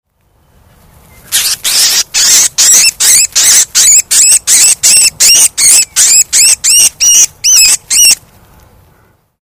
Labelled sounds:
Great Tit (Parus major)
- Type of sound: alarm call
- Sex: male
- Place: Grassobbio, Provincia di Bergamo, Lombardia, Italy
- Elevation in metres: 200
- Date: 2013-05-01 10:16
- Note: Distress calls of an individual ringed